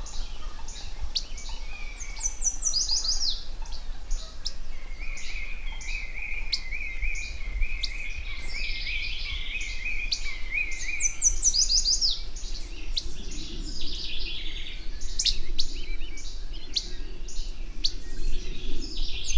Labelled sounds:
American Yellow Warbler (Setophaga aestiva)
- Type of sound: song